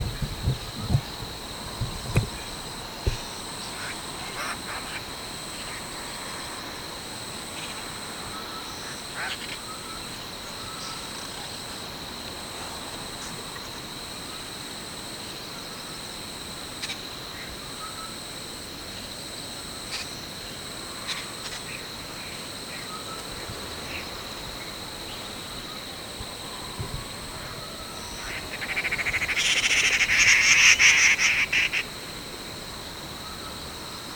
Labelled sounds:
Grey Treepie (Dendrocitta formosae)
- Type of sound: call, flight call
- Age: adult
- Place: 德孚自然保护区(DoFu Natural Reserve), Baise, Guangxi, China
- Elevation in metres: 1200
- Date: 2022-08-03 06:43
- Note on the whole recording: zoom F1+sgh6 recorded